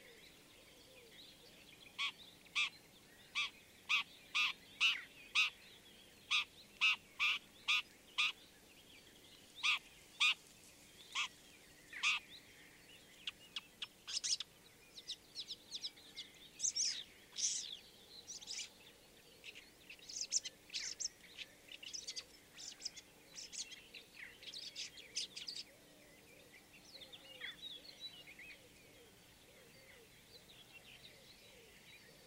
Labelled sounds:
Red-backed Shrike (Lanius collurio)